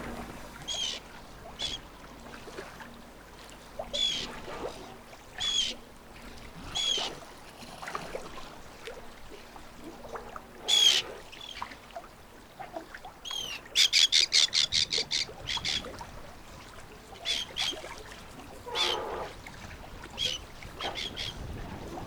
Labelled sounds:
Arctic Tern (Sterna paradisaea)
- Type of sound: flight call
- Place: North Sea, offshore, Germany
- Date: 2010-08-06
- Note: AD